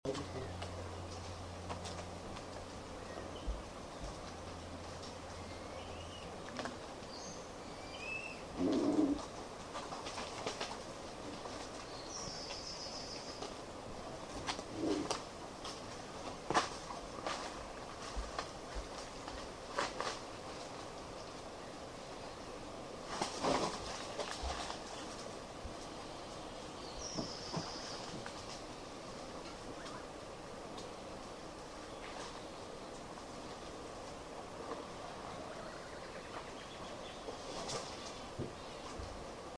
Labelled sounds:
Southern Cassowary (Casuarius casuarius)
- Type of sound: call
- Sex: male
- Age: juvenile
- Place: Cassowary House, Kuranda, Queensland, Australia
- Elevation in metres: 360
- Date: 2015-08-30 11:00
- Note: The male brought the very tiny chick along on Aug 27 for the first time. Here you can hear the chick giving the peep alarm call, and the male growling in response